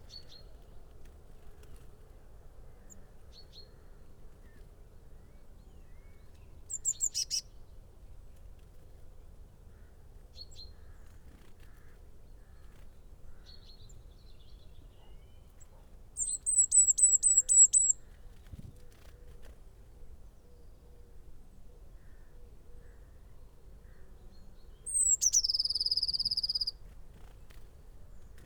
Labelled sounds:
Eurasian Blue Tit (Cyanistes caeruleus)